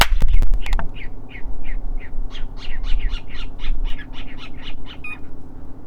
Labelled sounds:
Virginia Rail (Rallus limicola)
- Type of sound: call
- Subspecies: limicola
- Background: Sora (Porzana carolina)
- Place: 5 (near Coushatta), Red River Parish, Louisiana, United States
- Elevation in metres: 40
- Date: 2013-12-31 14:10
- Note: LOUD CLAP I thought edited. Full grunt series after clap beginning at 0:2 Distant VIRA also calling at beginning. Single sora "eek" at end of VIRA grunt call. Recorded just before XC215680 Other VIRA calls within SORA recordings just prior- in forward order of recording at XC215677 (partial grunt series) XC215678 (full grunt series) and XC15679 (partial series)